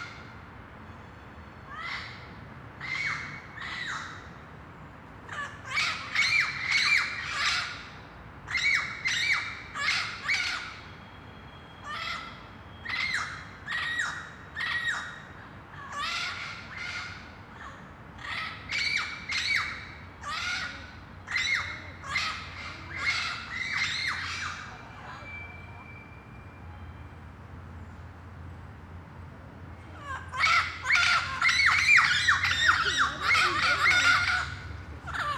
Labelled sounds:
Yellow-headed Amazon (Amazona oratrix)
- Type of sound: call